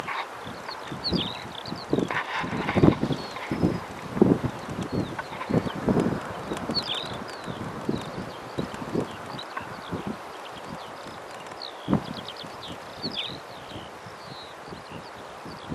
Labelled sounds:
Tawny Pipit (Anthus campestris)
- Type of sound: song
- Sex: male
- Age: adult
- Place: Municipality of Cajetina (near Rudine), Zlatiborski okrug, Republika Srpska, Serbia
- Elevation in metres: 950
- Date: 2019-07-06 07:30